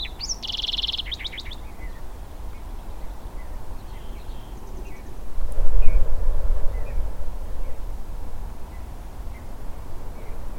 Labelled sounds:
Green-tailed Towhee (Pipilo chlorurus)
- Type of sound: song